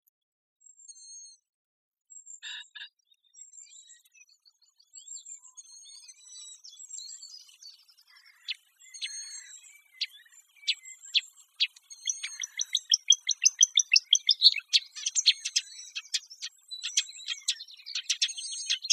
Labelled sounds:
Marsh Warbler (Acrocephalus palustris)
- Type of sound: song
- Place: Laarne, East Flanders, Flemish Region, Belgium
- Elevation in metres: 10
- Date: 2007-05-16 17:00